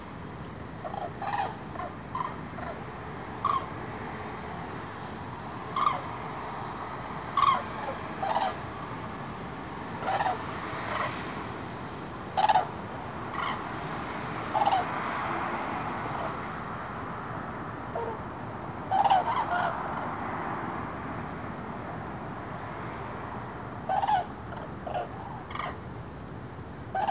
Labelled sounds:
Common Crane (Grus grus)
- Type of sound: flight call, nocturnal flight call
- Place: Hachmühlen, Niedersachsen, Germany
- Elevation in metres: 110
- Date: 2021-02-22 02:30
- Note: no modifications